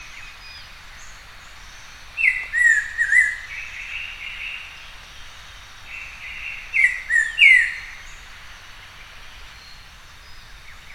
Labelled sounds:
Black-throated Grosbeak (Saltator fuliginosus)
- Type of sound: song
- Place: Boa Nova humid area, Bahia, Brazil
- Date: 2004-02-06 06:15
- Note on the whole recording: ID certainty 90%. (Archiv. tape 308 side B track 21 seq. A)